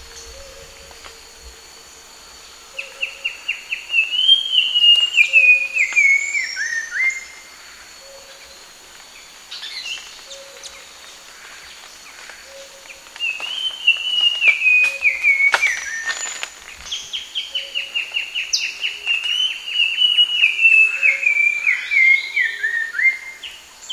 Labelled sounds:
Moustached Babbler (Malacopteron magnirostre)
- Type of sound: song